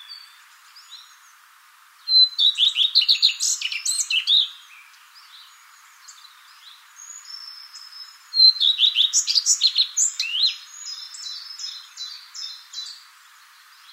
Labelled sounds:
Common Redstart (Phoenicurus phoenicurus)
- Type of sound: song